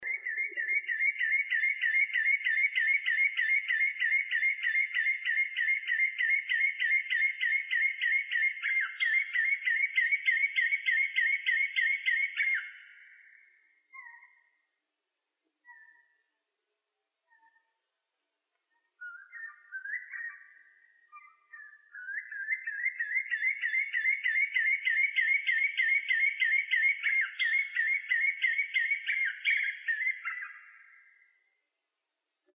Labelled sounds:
Black-fronted Nunbird (Monasa nigrifrons)
- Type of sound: song
- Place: Brazil Mata dos Jegues, Guadalupe - Piaui State, Brazil